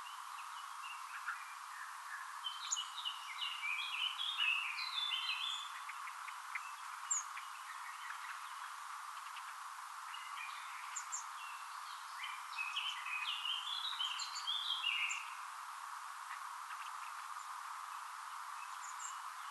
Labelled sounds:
Eurasian Blackcap (Sylvia atricapilla)
- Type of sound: song